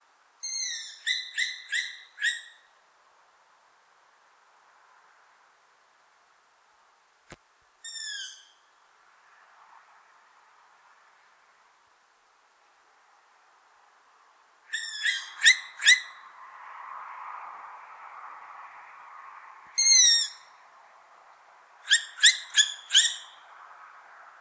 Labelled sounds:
Long-eared Owl (Asio otus)
- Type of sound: alarm call
- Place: Cham ZG, Switzerland
- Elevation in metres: 442
- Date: 2010-07-08 03:40